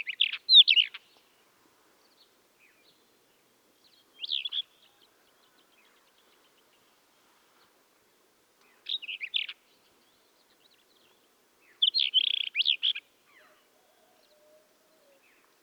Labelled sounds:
Red-tailed Wheatear (Oenanthe chrysopygia)
- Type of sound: song